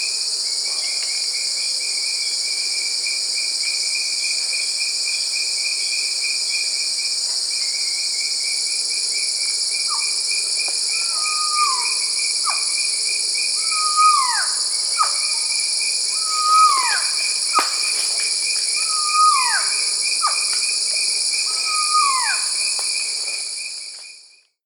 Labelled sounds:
Pavonine Quetzal (Pharomachrus pavoninus)
- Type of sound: song